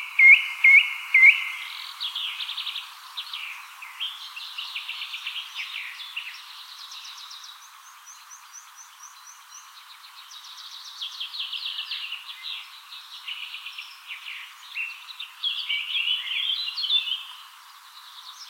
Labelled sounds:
Song Thrush (Turdus philomelos)
- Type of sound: song